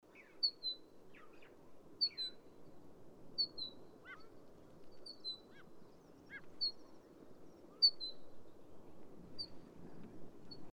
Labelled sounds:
Altai Accentor (Prunella himalayana)
- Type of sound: call
- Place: Bayankhongorijn Khukh Nuur peak, Mongolia
- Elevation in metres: 3100
- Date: 2013-05-31 07:14
- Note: unknown ssp